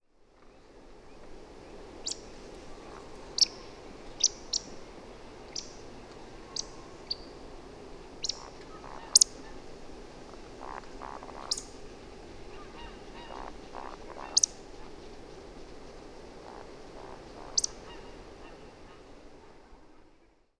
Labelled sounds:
Eurasian Woodcock (Scolopax rusticola)
- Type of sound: call, song
- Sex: male
- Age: adult
- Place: Alvik, Falun Municipality, Dalarnas län, Sweden
- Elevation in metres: 140
- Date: 2023-05-30 22:00
- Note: SNR 42dB (ISO/ITU) Two males interacting with each other, one flies away and the other comes little closer